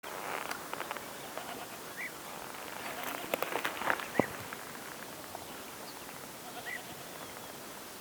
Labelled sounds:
Blue-cheeked Bee-eater (Merops persicus)
- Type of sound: flight call
- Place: Zhanakorgan District, Kyzylorda Province, Kazakhstan
- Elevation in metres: 360
- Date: 2014-05-03 15:30